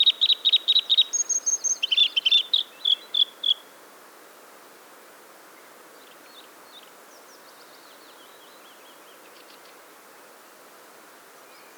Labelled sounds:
Bluethroat (Luscinia svecica)
- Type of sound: song